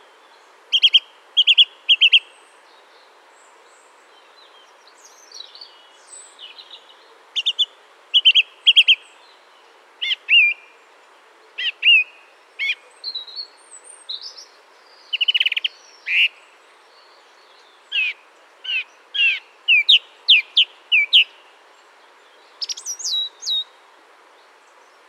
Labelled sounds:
Song Thrush (Turdus philomelos)
- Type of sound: song